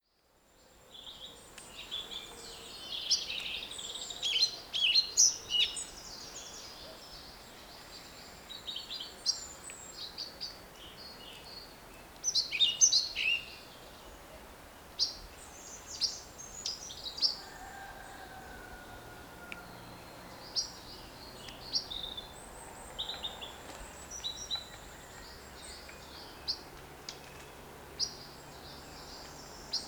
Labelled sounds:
Atlas Pied Flycatcher (Ficedula speculigera)
- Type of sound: call, song
- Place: Ain Draham, Jendouba, Tunisia
- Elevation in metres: 650
- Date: 2015-05-13 08:00